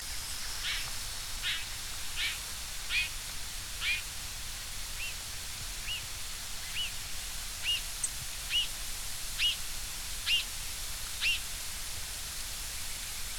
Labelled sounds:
Sharp-tailed Grass Tyrant (Culicivora caudacuta)
- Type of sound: song
- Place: Serra da Canastra, Minas Gerais, Brazil
- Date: 2004-08-03 06:45
- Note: ID certainty 100%. (Archiv. tape 329 side B track 27 seq. B)